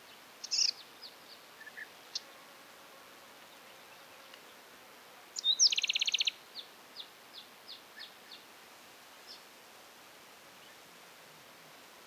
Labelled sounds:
Dusky Sunbird (Cinnyris fuscus)